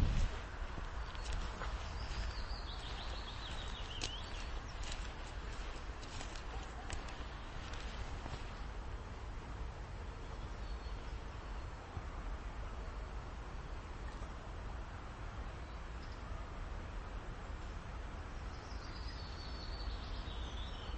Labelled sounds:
Willow Warbler (Phylloscopus trochilus)
- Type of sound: song